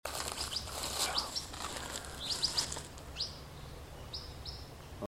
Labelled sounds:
Golden-shouldered Parrot (Psephotellus chrysopterygius)
- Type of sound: call
- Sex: female
- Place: Artemis Station, Musgrave, Queensland, Australia
- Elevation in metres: 80
- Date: 2014-09-24 07:00
- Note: Two birds feeding in flowering wattle trees, very unobtrusive but called occasionally, usually we see them feeding on seeds on the ground but these were clearly associating with the wattles and nibbling at the yellow flowers. This call was the quite shrill contact note giving when feeding